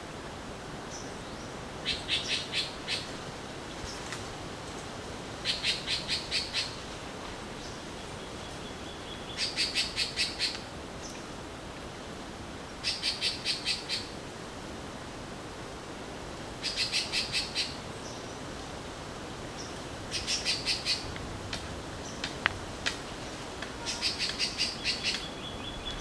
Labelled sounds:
Pale-breasted Thrush (Turdus leucomelas)
- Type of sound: call